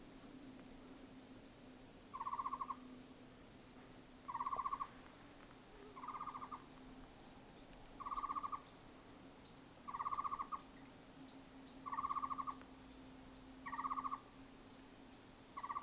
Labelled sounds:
Tepui Antpitta (Myrmothera simplex)
- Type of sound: call
- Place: KM756, Troncal 10, Sierra de Lema, Bolívar, Venezuela
- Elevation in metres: 1400
- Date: 2013-02-09 16:52
- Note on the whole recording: Distance to mic.6m. Continuation of calls of XC122746